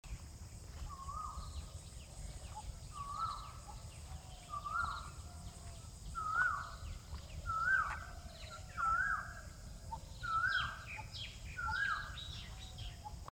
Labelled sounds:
Asian Koel (Eudynamys scolopaceus)
- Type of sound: call
- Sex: male
- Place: Jankholi Chitwan, Nepal
- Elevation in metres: 200
- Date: 2017-04-04 07:26